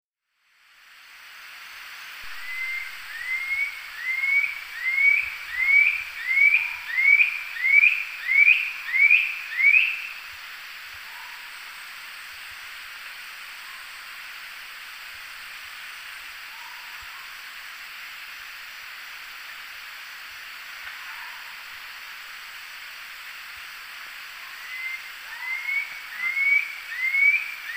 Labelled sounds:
Grey Antwren (Myrmotherula menetriesii)
- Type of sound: song
- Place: Peruvian side of R’o Javar’ near Reserva Natural Palmar’, Loreto, Peru
- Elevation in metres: 50
- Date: 2010-08-11 16:30